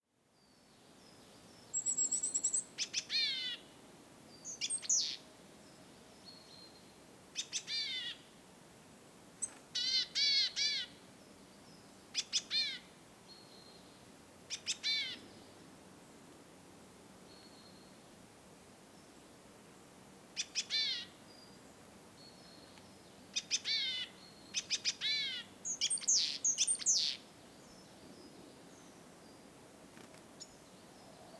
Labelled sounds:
Willow Tit (Poecile montanus)
- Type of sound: call, song, various strange calls
- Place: Gmina Suszec, pszczyński, śląskie, Poland
- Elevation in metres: 260
- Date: 2021-02-20 10:45